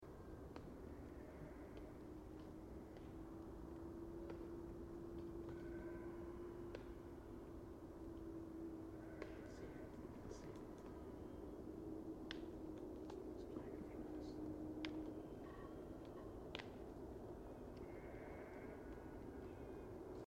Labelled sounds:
Long-eared Owl (Asio otus)
- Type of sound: wing clapping
- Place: England - site withheld, United Kingdom
- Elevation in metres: 0
- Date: 2019-03-30 19:30